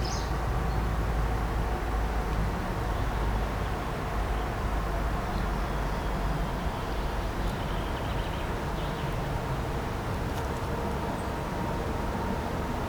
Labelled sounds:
Red-breasted Flycatcher (Ficedula parva)
- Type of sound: song